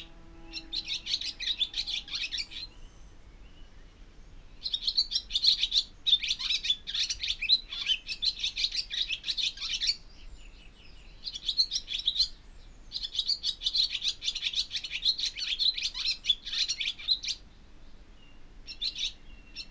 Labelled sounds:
Barn Swallow (Hirundo rustica)
- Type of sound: song